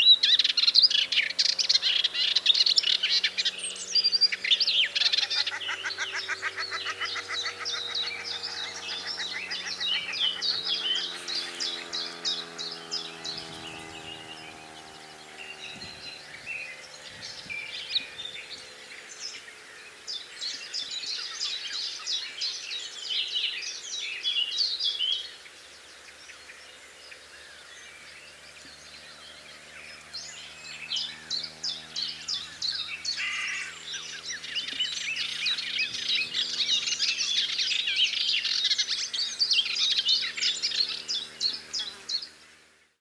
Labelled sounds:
Melodious Warbler (Hippolais polyglotta)
- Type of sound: song